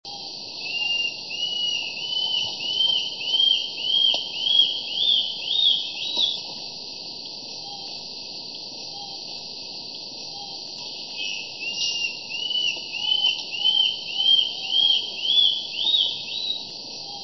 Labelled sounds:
Grey Antwren (Myrmotherula menetriesii)
- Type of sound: song
- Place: La Selva Lodge, Sucumbios/Napo, Ecuador
- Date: 1996-07-11